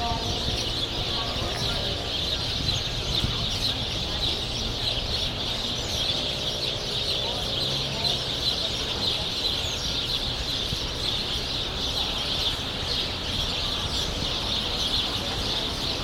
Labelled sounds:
House Sparrow (Passer domesticus)
- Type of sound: call